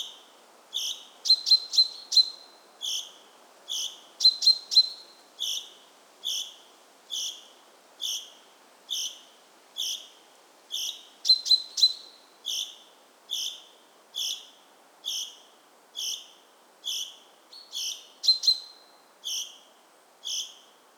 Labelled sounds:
Common Chaffinch (Fringilla coelebs)